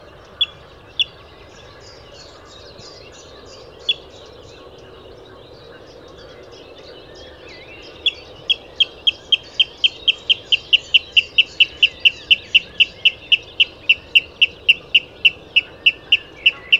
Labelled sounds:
Water Rail (Rallus aquaticus)
- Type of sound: call
- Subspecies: aquaticus
- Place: Lexmond, Vijfheerenlanden, Utrecht, Netherlands
- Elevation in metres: 0
- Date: 2021-04-25 08:20
- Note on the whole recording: Same bird as XC642502